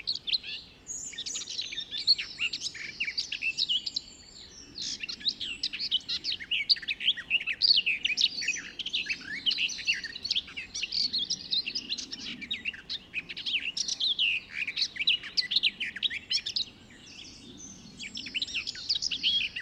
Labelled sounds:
Garden Warbler (Sylvia borin)
- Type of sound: song